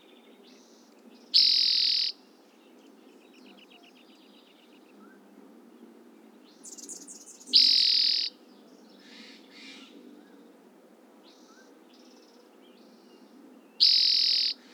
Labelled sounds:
Spotted Towhee (Pipilo maculatus)